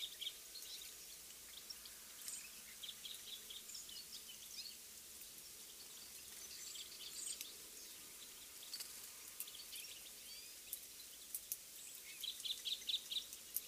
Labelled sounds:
European Goldfinch (Carduelis carduelis)